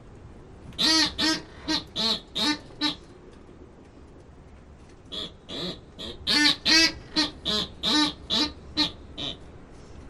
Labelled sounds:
Buller's Albatross (Thalassarche bulleri)
- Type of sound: call
- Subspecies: platei
- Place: Middle Sister, Chatham Islands, New Zealand
- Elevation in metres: 20
- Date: 2017-12-03 17:30